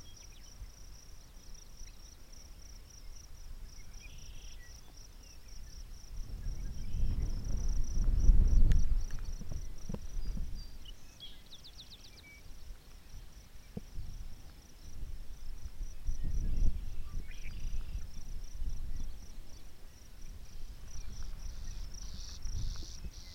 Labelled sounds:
Clay-colored Sparrow (Spizella pallida)
- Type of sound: song